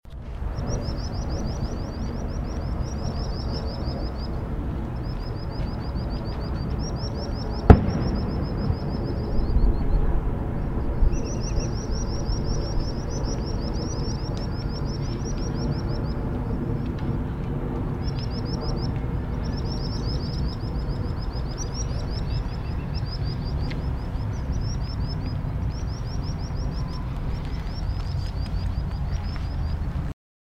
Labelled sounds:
Common Sandpiper (Actitis hypoleucos)
- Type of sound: call
- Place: Plaiaundi, Irun, Gipuzkoa, Euskadi, Spain
- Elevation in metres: 0
- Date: 2015-08-16 21:00